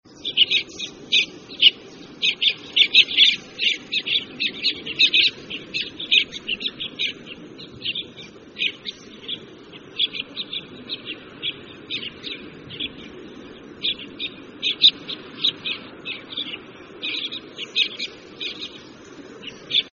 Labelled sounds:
Red-headed Finch (Amadina erythrocephala)
- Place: Kgalagadi, South Africa
- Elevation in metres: 1000
- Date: 2006-06-01